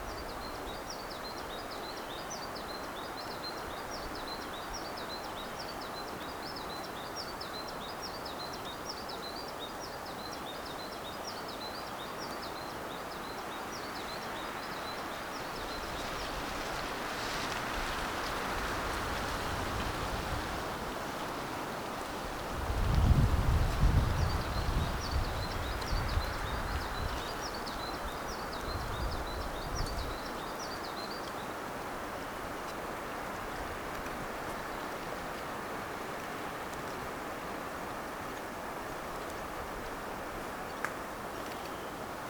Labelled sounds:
Common Chiffchaff (Phylloscopus collybita)
- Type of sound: song